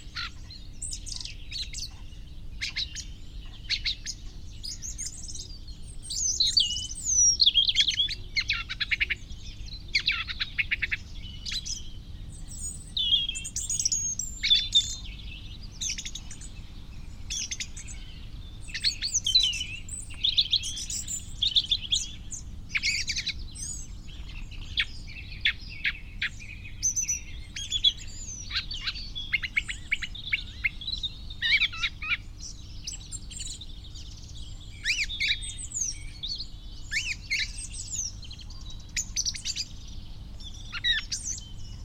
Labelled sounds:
European Robin (Erithacus rubecula)
- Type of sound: song